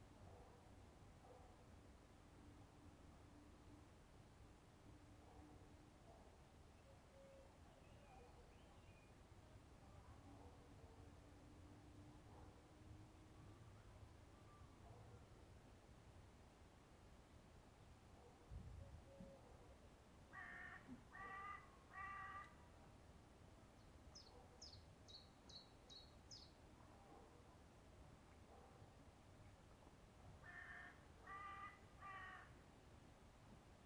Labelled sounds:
Carrion Crow (Corvus corone)
- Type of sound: call